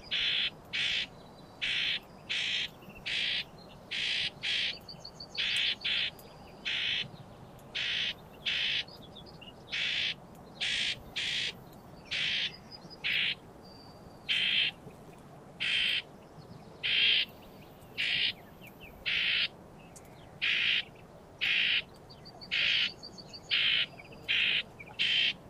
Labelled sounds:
Common Whitethroat (Curruca communis)
- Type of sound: call